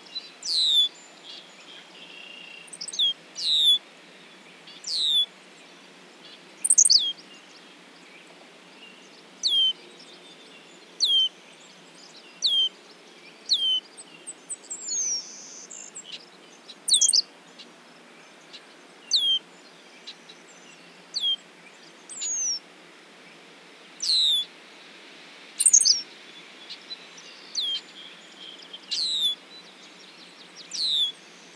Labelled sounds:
Henslow's Sparrow (Centronyx henslowii)
- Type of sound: song